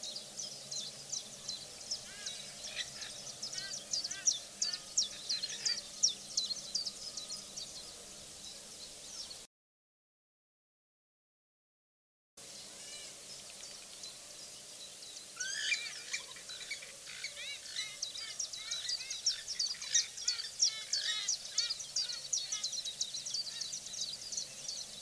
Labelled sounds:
Western Swamphen (Porphyrio porphyrio)
- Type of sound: call